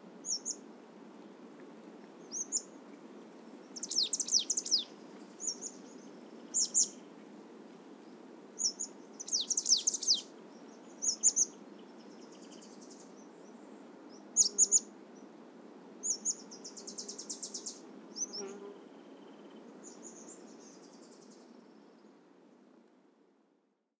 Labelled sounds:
Chestnut-backed Chickadee (Poecile rufescens)